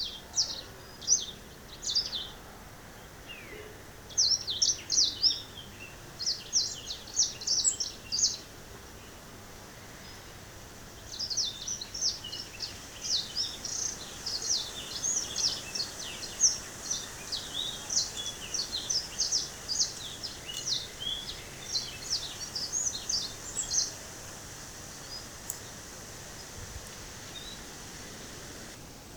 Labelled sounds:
White-rumped Seedeater (Crithagra leucopygia)